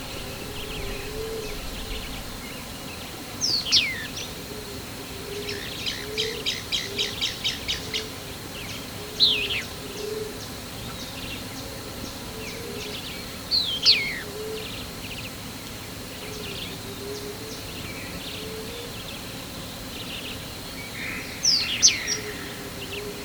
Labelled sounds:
Greenish Elaenia (Myiopagis viridicata)
- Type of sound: calls